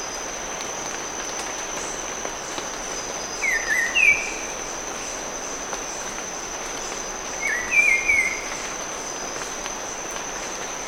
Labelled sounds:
Slate-colored Grosbeak (Saltator grossus)
- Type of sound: song